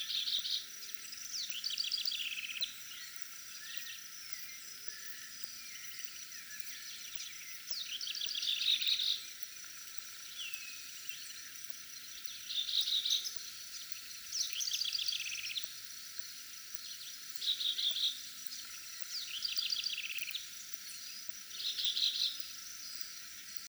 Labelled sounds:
Chestnut-bellied Euphonia (Euphonia pectoralis)
- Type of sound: song